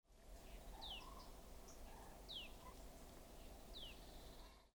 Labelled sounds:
Snow Bunting (Plectrophenax nivalis)
- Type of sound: call
- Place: Akcja Siemianowka Bird Ringing Station (near Siemianowka), Podlaskie Voivodeship, Poland
- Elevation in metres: 150
- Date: 2020-10-31 07:00